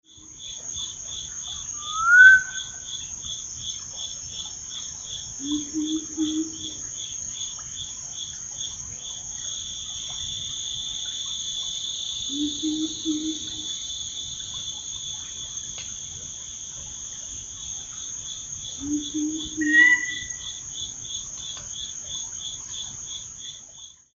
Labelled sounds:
Dark-throated Oriole (Oriolus xanthonotus)
- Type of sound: call
- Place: Sungai Gi, Berau District, East Kalimantan, Indonesia
- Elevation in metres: 150
- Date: 2007-05-19 12:00